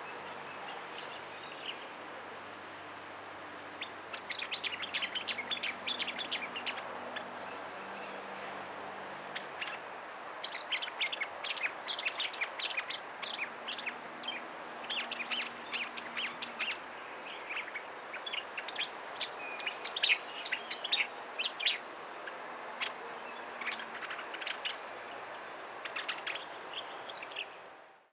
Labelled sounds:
Common Bulbul (Pycnonotus barbatus)